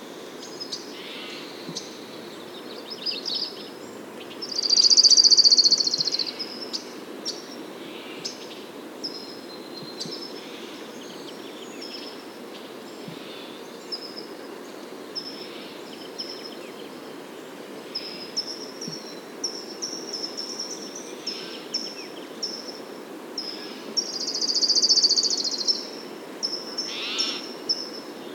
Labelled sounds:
Orange-crowned Warbler (Leiothlypis celata)
- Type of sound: song